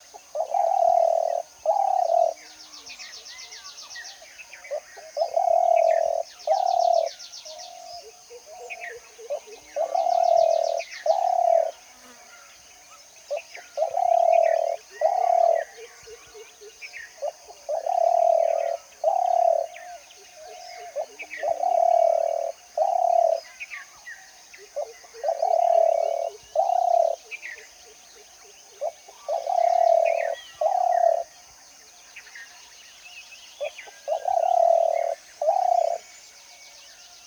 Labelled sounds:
Spotted Dove (Spilopelia chinensis)
- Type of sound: song
- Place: Tissamaharama, Hambantota, Southern Province, Sri Lanka
- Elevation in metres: 60
- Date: 2015-01-20 08:00